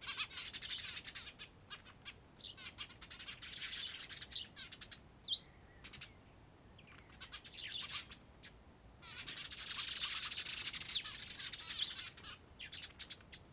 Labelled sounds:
Eurasian Tree Sparrow (Passer montanus)